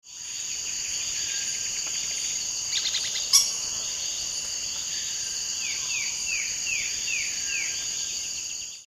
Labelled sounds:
Little Cuckoo (Coccycua minuta)
- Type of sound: call
- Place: crique Limonade amont, Saül, French Guiana
- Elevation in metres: 210
- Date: 2008-03-02 10:15